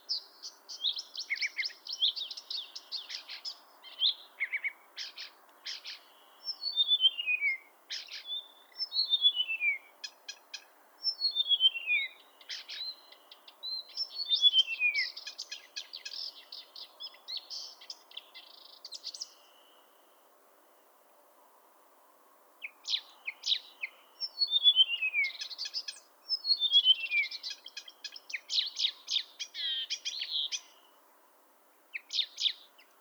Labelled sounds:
Blyth's Reed Warbler (Acrocephalus dumetorum)
- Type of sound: song